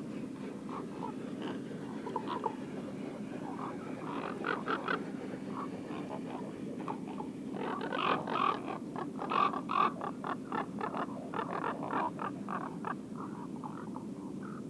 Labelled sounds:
Northern Raven (Corvus corax)